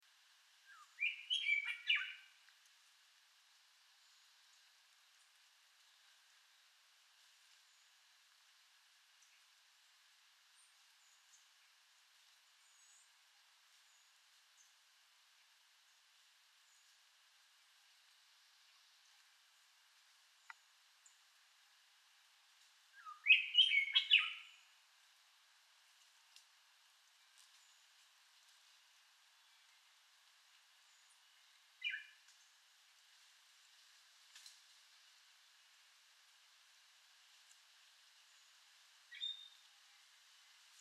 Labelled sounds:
Blue Mockingbird (Melanotis caerulescens)
- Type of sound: song
- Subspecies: caerulescens
- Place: Reserva de la Chara Pinta (Tufted Jay Preserve), Sinaloa, Mexico
- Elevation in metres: 2100
- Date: 2019-04-20 17:31